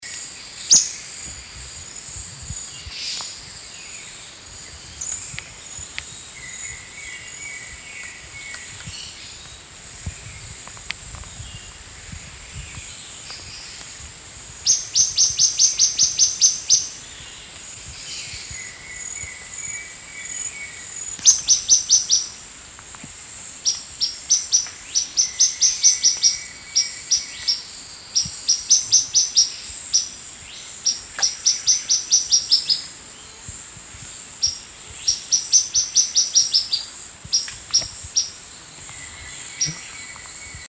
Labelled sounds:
Plain Xenops (Xenops minutus)
- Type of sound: call
- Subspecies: obsoletus
- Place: Orellana: 'Maxus' road km 37 (27 km SSE Pompeya), Ecuador
- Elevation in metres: 250
- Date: 1994-11-13 06:35